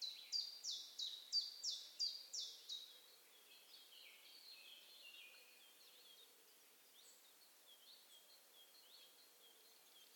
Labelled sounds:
Common Chiffchaff (Phylloscopus collybita)
- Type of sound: song